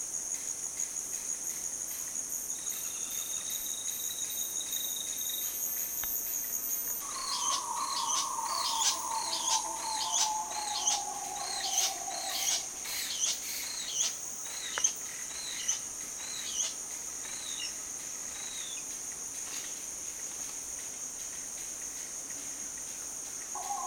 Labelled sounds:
Rufous-necked Puffbird (Malacoptila rufa)